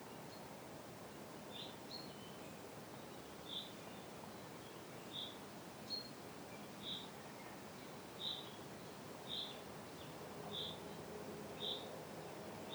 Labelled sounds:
Common Chaffinch (Fringilla coelebs)